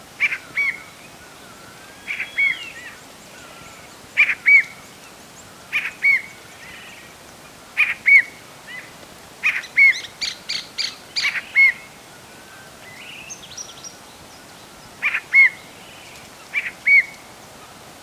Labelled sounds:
Giant Nuthatch (Sitta magna)
- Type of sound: begging call, call
- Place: Mon Pin (near Mae Sun), Amphoe Fang, Chang Wat Chiang Mai, Thailand
- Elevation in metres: 1700
- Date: 1983-02-08 11:00
- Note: 3 birds in old broadleaf trees, in open mixed broadleaf and pine forest, 6 km north of agricultural station